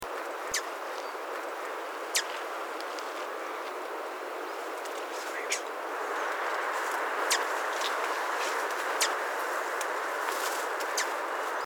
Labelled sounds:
Royal Sunangel (Heliangelus regalis)
- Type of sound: call
- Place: ACP Abra Patricia-Alto Nieva, San Martín, Peru
- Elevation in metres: 1950
- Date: 2010-01-03 08:30
- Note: calls from a foraging male